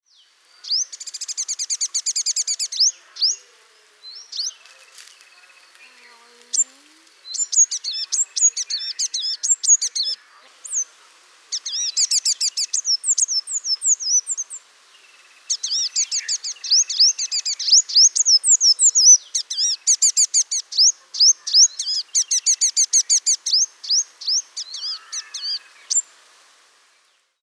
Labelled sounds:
Purple-rumped Sunbird (Leptocoma zeylonica)
- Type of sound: song
- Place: Auroville, Villupuram, Tamil Nadu, India
- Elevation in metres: 50
- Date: 2013-08-06 10:00
- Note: Can help me to identify it ? Is it a Sunbird ? which one ? male or female ? Thanks !!